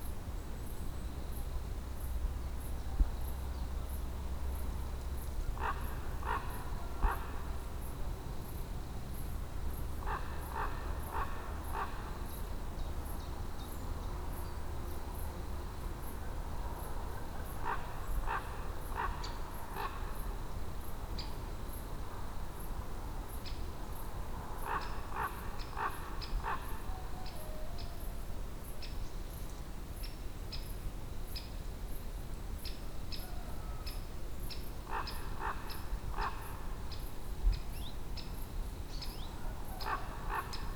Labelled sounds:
Northern Raven (Corvus corax)
- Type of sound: call